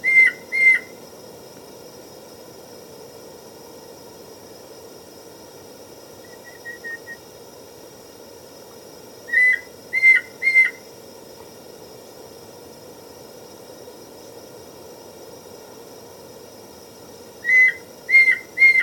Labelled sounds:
White-bellied Antpitta (Grallaria hypoleuca)